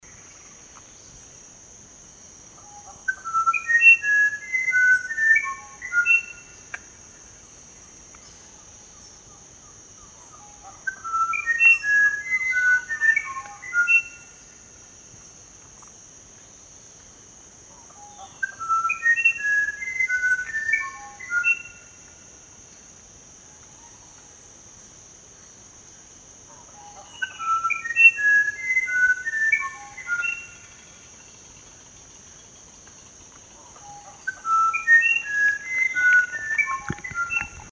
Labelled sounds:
Musician Wren (Cyphorhinus arada)
- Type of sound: song
- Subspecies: salvini
- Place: Maycu NR, Zamora Chinchipe, Ecuador
- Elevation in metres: 1000
- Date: 2019-01-29 10:30